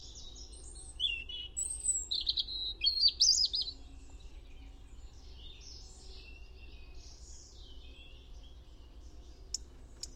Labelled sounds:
European Robin (Erithacus rubecula)
- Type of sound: song
- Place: Petit-Mars, Loire-Atlantique, Pays de la Loire, France
- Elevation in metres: 10
- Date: 2016-01-09 08:30